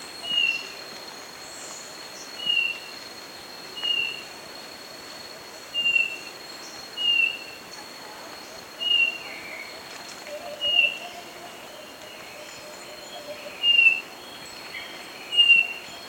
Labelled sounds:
Yellow-bellied Whistler (Pachycephala philippinensis)
- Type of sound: call
- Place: Luzon; Laguna Province; Mt. Makiling Forest Reserve, Philippines
- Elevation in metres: 140
- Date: 1985-04-11 09:45
- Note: One up in tree on lower slopes of the mountain, above the U.P. Campus